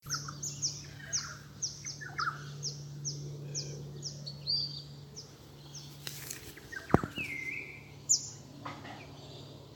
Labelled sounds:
Mistletoebird (Dicaeum hirundinaceum)
- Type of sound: song
- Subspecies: hirundinaceum
- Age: adult
- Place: Moth Block (Casuarina Coastal Reserve Land Care Group) (near Tiwi), Darwin Municipality, Northern Territory, Australia
- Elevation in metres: 10
- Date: 2021-09-30 08:10